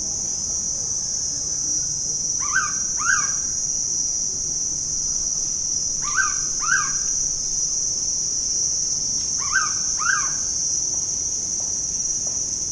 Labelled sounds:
Mangrove Pitta (Pitta megarhyncha)
- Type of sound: song